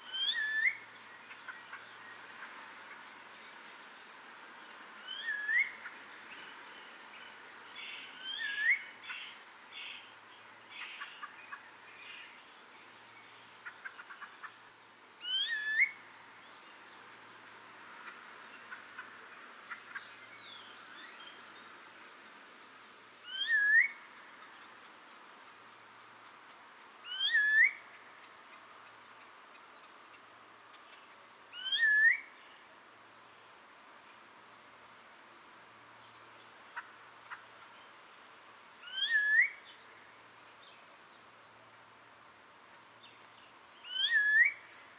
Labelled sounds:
Clay-colored Thrush (Turdus grayi)
- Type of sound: call